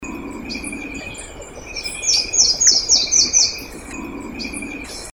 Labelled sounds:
Slate-throated Whitestart (Myioborus miniatus)
- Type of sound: call, subsong
- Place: Vía Antigua a Neiva, Mirador de los tucanes, Colombia
- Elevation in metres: 1300
- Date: 2020-06-26 09:30